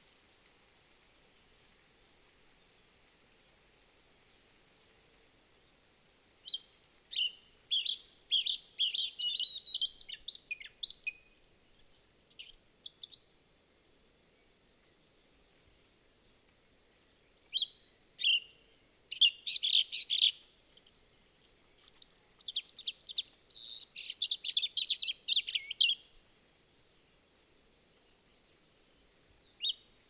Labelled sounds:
Yellow-legged Thrush (Turdus flavipes)
- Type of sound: song